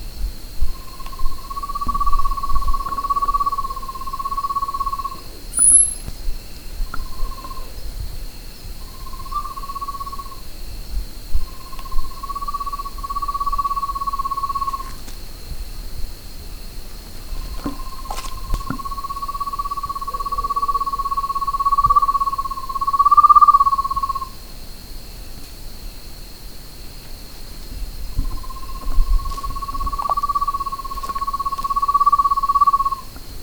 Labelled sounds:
Buff-fronted Owl (Aegolius harrisii)
- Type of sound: song
- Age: adult
- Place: Fazenda Grotão, Planaltina, Brasilia, Distrito Federal, Brazil
- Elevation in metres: 1000
- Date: 2022-04-09 5:26